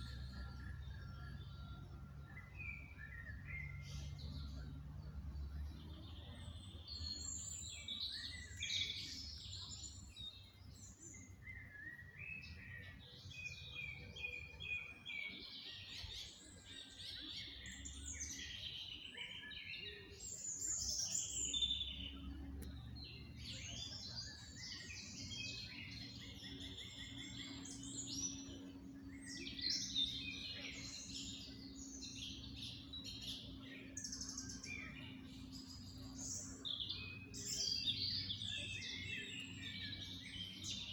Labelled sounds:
Song Thrush (Turdus philomelos)
- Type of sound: song